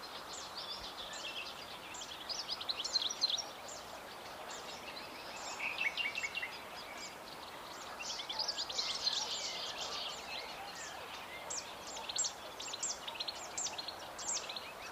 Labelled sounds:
European Goldfinch (Carduelis carduelis)
- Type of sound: song